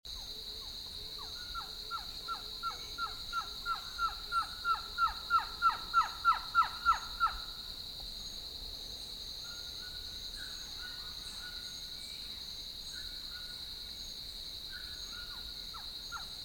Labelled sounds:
Green-backed Trogon (Trogon viridis)